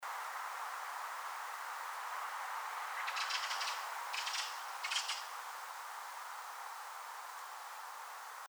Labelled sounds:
Redwing (Turdus iliacus)
- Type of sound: Nocturnal Recording, alarm call, call, flight call, trekroep
- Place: Mortel, Mook en Middelaar, Limburg, Netherlands
- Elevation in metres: 10
- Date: 2017-11-08 21:40
- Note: Night recording. Some kind of thrush alarm call?